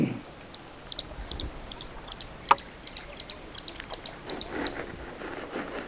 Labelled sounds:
Pied Kingfisher (Ceryle rudis)
- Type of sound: call
- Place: Kilombero river (sailing on the river), near Ifakara bridge, Ulanga, Morogoro Region, Tanzania
- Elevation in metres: 245
- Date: 2019-06-29 14:35